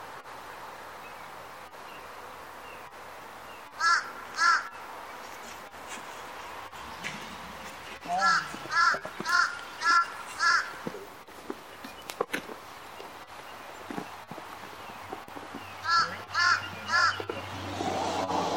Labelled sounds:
Fish Crow (Corvus ossifragus)
- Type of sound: call
- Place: Ashaway, Washington, Rhode Island, United States
- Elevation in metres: 20
- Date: 2015-03-21 07:00
- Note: Recorded with Canon EOS Rebel T3i built-in mic, amplified slightly and filtered for noise with Audacity. Habitat: Suburban neighborhood ~5 miles from coast. Behavior: Perched atop church steeple, fanning tail and occasionally wings as it called. Conditions: Overcast, just beginning to thaw after a harsh winter